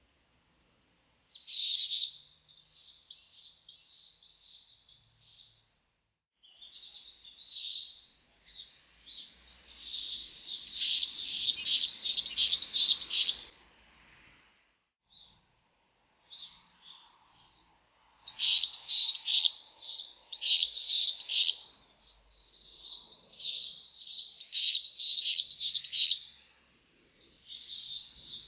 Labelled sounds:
Pallid Swift (Apus pallidus)
- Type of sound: call
- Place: Patù (near Marina San Gregorio), Provincia di Lecce, Puglia, Italy
- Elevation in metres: -10
- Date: 2018-07-24 21:00